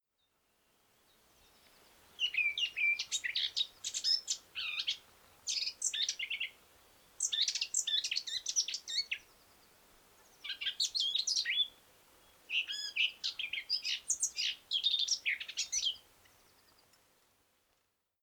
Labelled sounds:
Eurasian Blackcap (Sylvia atricapilla)
- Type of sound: song
- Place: Pampelonne, Tarn, Occitanie, France
- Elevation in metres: 420
- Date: 2018-04-01 10:30